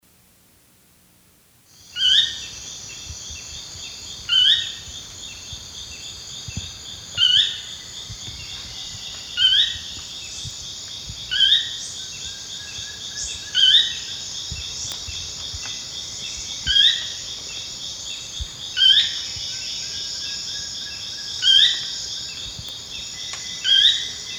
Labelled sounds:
Brownish Twistwing (Cnipodectes subbrunneus)
- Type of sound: song
- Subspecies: minor
- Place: Orellana: 'Maxus' road km 37 (27 km SSE Pompeya), Ecuador
- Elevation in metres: 250
- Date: 1994-11-01 06:30